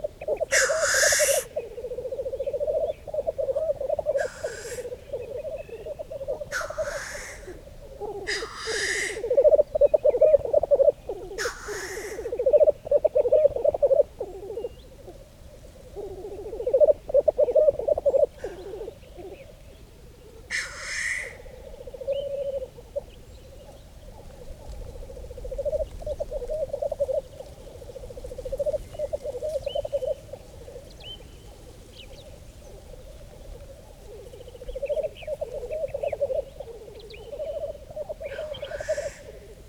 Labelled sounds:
Black Grouse (Lyrurus tetrix)
- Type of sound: song